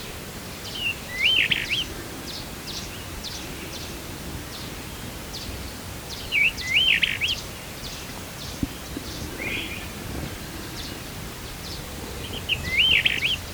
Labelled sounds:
Highland Elaenia (Elaenia obscura)
- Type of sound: dawn song